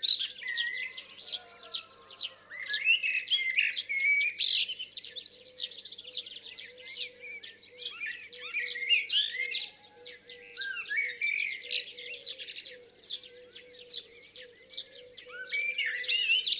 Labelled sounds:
Common Blackbird (Turdus merula)
- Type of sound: song